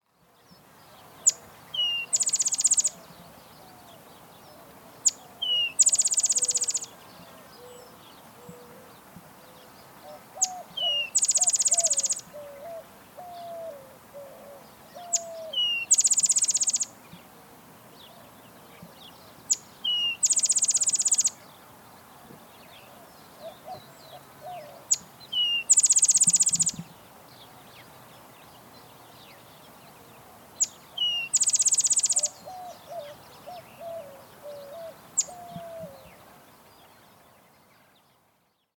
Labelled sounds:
Rufous-winged Sparrow (Peucaea carpalis)
- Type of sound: song
- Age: adult
- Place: Rio Vista Natural Resource Park, Pima County, Arizona, United States
- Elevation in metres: 700
- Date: 2023-04-16 09:30